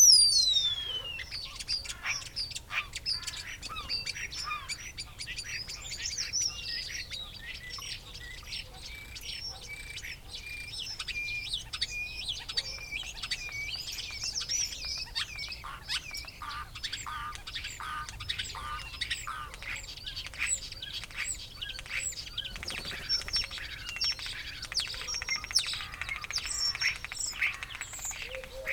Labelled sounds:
Common Starling (Sturnus vulgaris)
- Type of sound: call